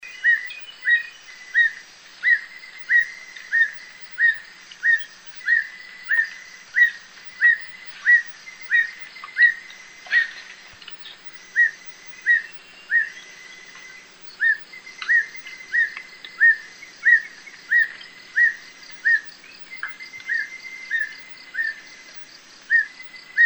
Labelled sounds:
Black Bushbird (Neoctantes niger)
- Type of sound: song
- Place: Mitú Cachiveira, Mitú, Colombia
- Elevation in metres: 190
- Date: 2014-02-20